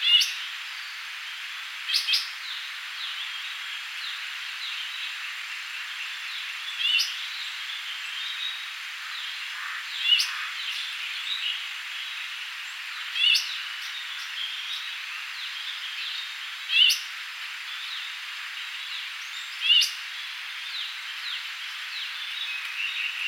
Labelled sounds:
Olive Bulbul (Iole viridescens)
- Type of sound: song